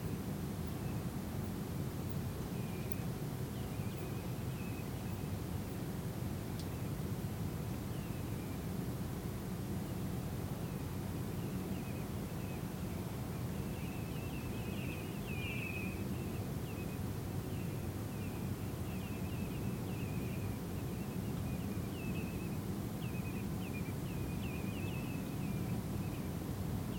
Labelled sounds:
Common Redshank (Tringa totanus)
- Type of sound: nocturnal flight call
- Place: Kalmthout, Antwerpen, Vlaanderen, Belgium
- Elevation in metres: 20
- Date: 2020-09-10 02:00